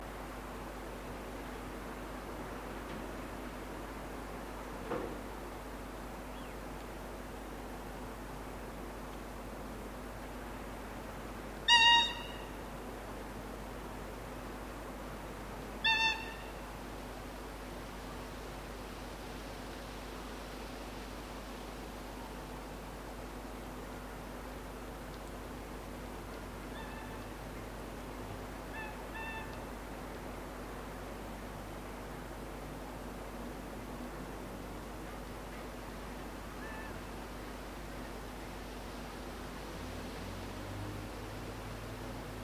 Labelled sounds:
Eurasian Coot (Fulica atra)
- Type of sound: call, nocturnal flight call
- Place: Driel, Overbetuwe, Gelderland, Netherlands
- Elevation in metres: 10
- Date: 2017-03-25 22:27